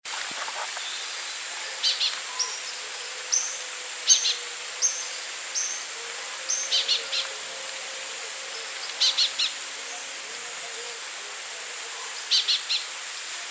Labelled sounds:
Caqueta Seedeater (Sporophila murallae)
- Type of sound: call
- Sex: female
- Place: Oran, Loreto, Peru
- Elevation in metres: 120
- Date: 2012-07-29 13:30
- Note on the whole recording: Natural calls from a female Sporophila assumed to be this species. Black bill with slightly-curved culmen, warm brown over most of body, no obvious wing markings. 6 m up in dead branches at top of small Inga at edge of clearing by town